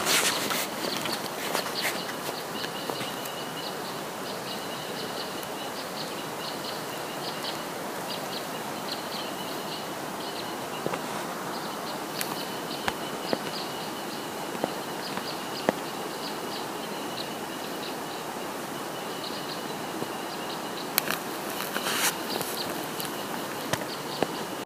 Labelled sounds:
Red Crossbill (Loxia curvirostra)
- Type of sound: call
- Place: Snoqualmie Pass, Kittitas County, Washington, United States
- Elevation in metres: 900
- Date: 2016-07-22 12:45
- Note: Type-3 Red Crossbills. Recording made on using the "Voice Memos" app on an iPhone 6